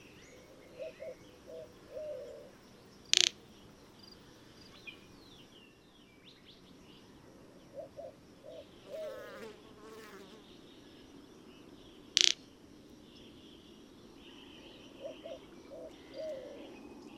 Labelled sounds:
Greater Roadrunner (Geococcyx californianus)
- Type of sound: bill rattle